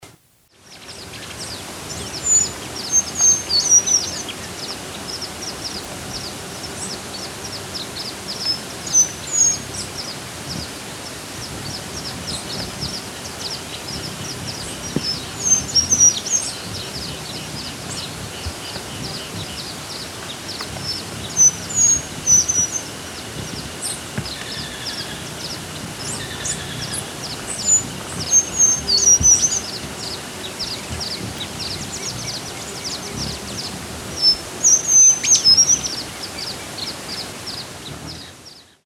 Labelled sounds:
Bluish Flowerpiercer (Diglossa caerulescens)
- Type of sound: song
- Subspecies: media
- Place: Morona-Santiago: Páramo de Matanga, Ecuador
- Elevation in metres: 3060
- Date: 1996-02-08 07:30